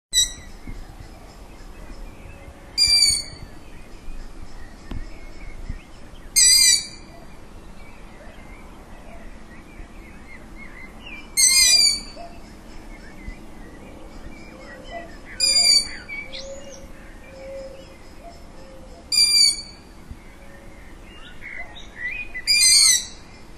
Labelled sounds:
Long-eared Owl (Asio otus)
- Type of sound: begging call
- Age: juvenile
- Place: Touffreville-la-Corbeline, Seine-Maritime, Upper Normandy, France
- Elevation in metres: 130
- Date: 2017-05-21 21:30